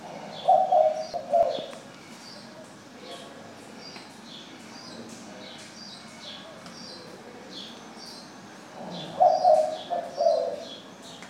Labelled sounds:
White-winged Dove (Zenaida asiatica)
- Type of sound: call
- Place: Hotel Marina, Copan, Honduras
- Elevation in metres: 650
- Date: 2016-12-15 15:30
- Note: Bird located in one of the open courtyards of the hotel